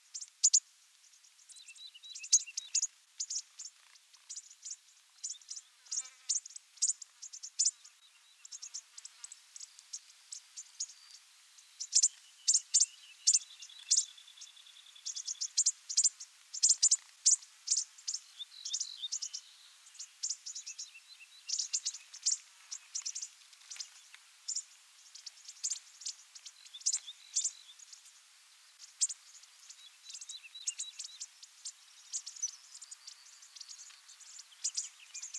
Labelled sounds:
American Bushtit (Psaltriparus minimus)
- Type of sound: call